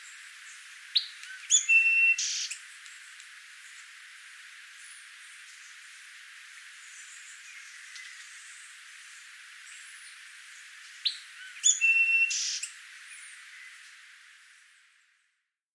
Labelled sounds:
Bronze-green Euphonia (Euphonia mesochrysa)
- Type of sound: song
- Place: Copalinga Lodge (Zamora - Zamora Chinchipe), Ecuador
- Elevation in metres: 950
- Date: 2014-12-29 08:00